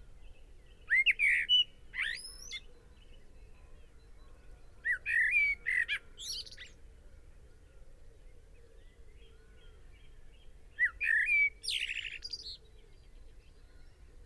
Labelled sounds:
Common Blackbird (Turdus merula)
- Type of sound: song